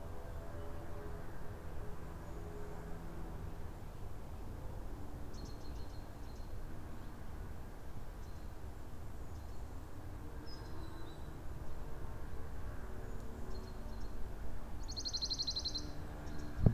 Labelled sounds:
Western Bonelli's Warbler (Phylloscopus bonelli)
- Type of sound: song